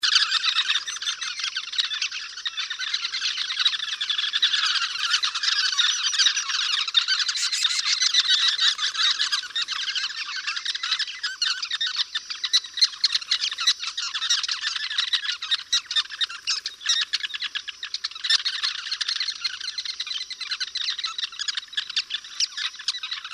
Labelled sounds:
Sociable Weaver (Philetairus socius)
- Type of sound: call
- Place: Witsand, South Africa
- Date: 2006-12-23
- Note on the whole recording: Calls from a communal nests